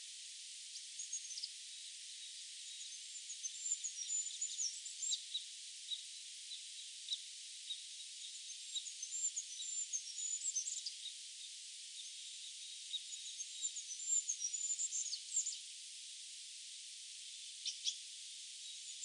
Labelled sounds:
Goldcrest (Regulus regulus)
- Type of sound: song